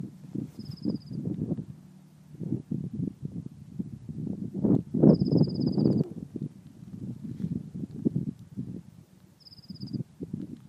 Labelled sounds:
Chestnut-breasted Whiteface (Aphelocephala pectoralis)
- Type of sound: call
- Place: Tarcoola, South Australia, Australia
- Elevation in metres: 190
- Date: 2012-12-04 07:00
- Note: Recorded opportunistically with an iPhone4S internal microphone using native voice recorder app. Severe wind noise. Fire unchanged except for convert ion from M4A into MP3. Habitat is Pearl Bluebush over gibber on gentle slope. Single Acacia tetragonophylla trees and other small Acacias scattered around. Site grazed (sheep). Bird calling was perched in top of an A.tet. tree (2.5m high). Three other birds were foraging nearby on the ground among the bluebush. Birds flew in while I was at the site. Wind was strong so birds did not stay long before being blown along together towards top of the hill (to the south). c.12 Inland Dotterel were also present but were silent. All birds appeared to be adults and in good condition. The following day a party of adults and juveniles was encountered about 1km away so the birds breed in the area